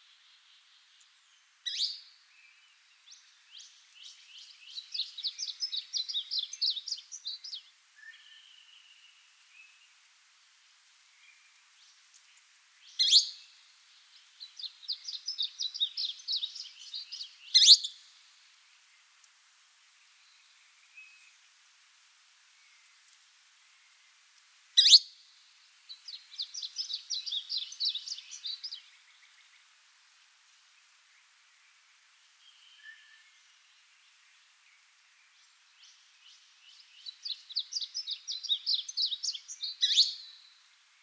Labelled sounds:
Varied Bunting (Passerina versicolor)
- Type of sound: song